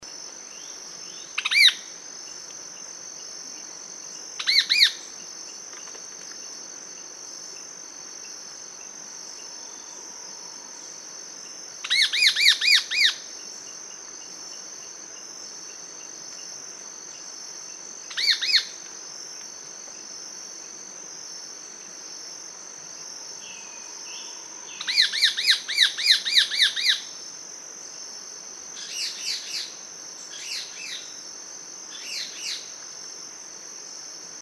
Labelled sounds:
White-collared Foliage-gleaner (Anabazenops fuscus)
- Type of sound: call
- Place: Parque Estadual Intervales. Barra Grande, Brazil
- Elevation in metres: 900
- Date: 2004-04-06 09:21
- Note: Humid forest edge